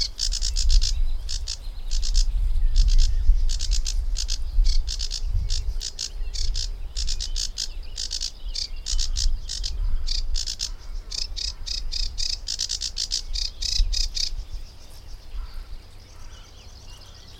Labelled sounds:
Sedge Warbler (Acrocephalus schoenobaenus)
- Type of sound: song